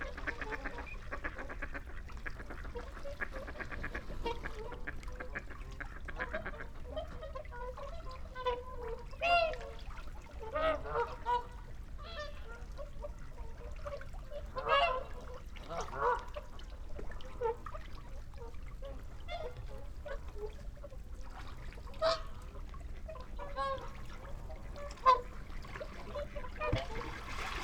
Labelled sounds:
Whooper Swan (Cygnus cygnus)